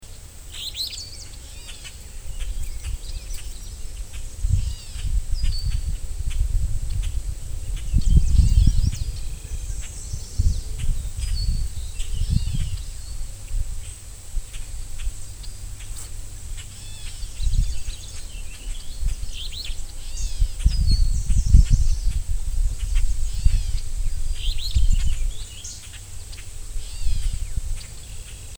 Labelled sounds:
Alder Flycatcher (Empidonax alnorum)
- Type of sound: song
- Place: Buffalo, Cass County, North Dakota, United States
- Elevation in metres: 320
- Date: 2018-06-21 10:00
- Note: Territorial bird found singing among multiple willow flycatcher territories